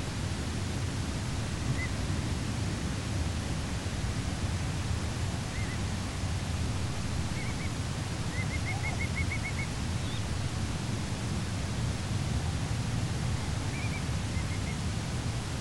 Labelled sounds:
Eurasian Whimbrel (Numenius phaeopus)
- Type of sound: nocturnal flight call